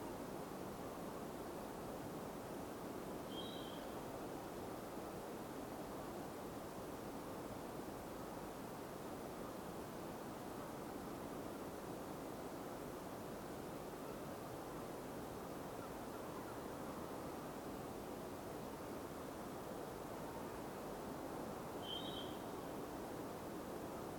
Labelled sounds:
Water Rail (Rallus aquaticus)